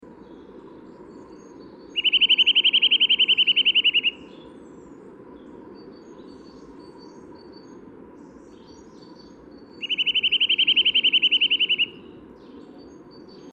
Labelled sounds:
Eurasian Nuthatch (Sitta europaea)
- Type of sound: song
- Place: Jeżyce, Poznań, Wielkopolskie Voivodeship, Poland
- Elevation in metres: 90
- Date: 2014-03-21 06:30